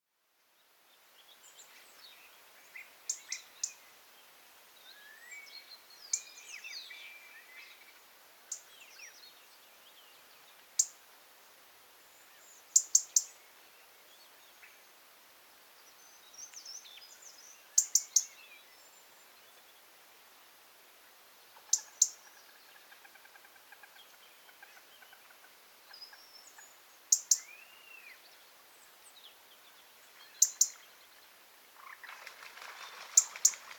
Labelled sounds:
European Robin (Erithacus rubecula)
- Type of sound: call
- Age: adult
- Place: Valle del Guadiato (near Villaviciosa de Córdoba), Córdoba, Andalucía, Spain
- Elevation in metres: 320
- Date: 2023-11-21
- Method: in the hand